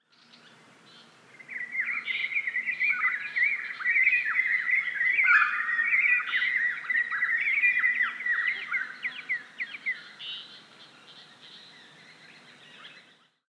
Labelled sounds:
Striped Honeyeater (Plectorhyncha lanceolata)
- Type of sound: song
- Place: Gilgai Wetland, Pilliga, New South Wales, Australia
- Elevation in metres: 220
- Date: 2020-06-27 16:30